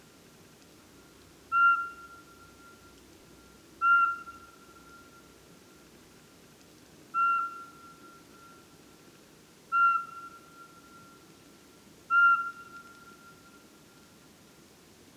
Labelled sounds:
Eurasian Pygmy Owl (Glaucidium passerinum)
- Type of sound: song
- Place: Kurmenes pagasts, Latvia
- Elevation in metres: 70
- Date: 2007-04-01 02:54